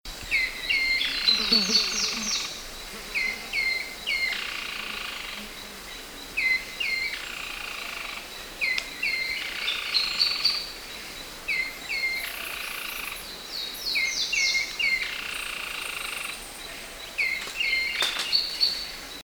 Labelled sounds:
Eastern Woodhaunter (Automolus subulatus)
- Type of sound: song, subsong
- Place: Serranía Sadiri, Madidi NP, La Paz, Bolivia
- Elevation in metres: 900
- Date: 2019-10-10 11:23